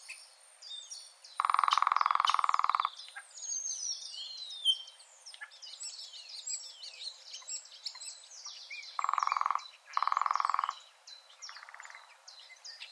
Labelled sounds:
Lesser Spotted Woodpecker (Dryobates minor)
- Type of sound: drumming